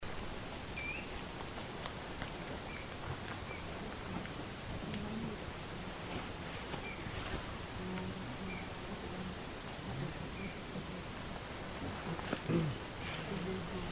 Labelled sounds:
Santa Marta Antpitta (Grallaria bangsi)
- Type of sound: call
- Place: El Dorado Lodge, Santa Marta, Magdalena, Colombia
- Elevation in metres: 1900
- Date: 2013-06-13 08:00